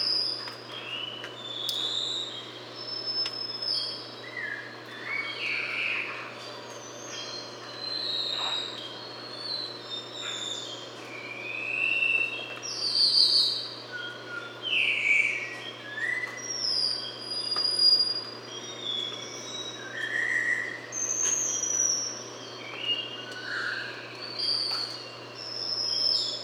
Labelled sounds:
Taiwan Whistling Thrush (Myophonus insularis)
- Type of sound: song